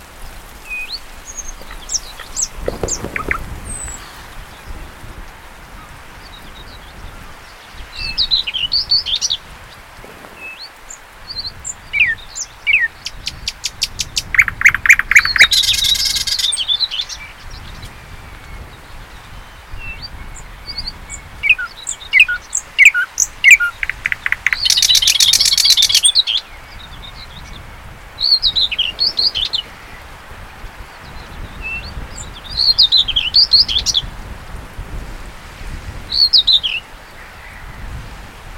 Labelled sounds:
Common Whitethroat (Curruca communis)
- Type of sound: song